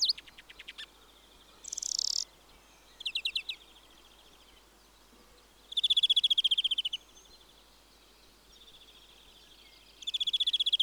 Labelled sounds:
European Greenfinch (Chloris chloris)
- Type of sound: song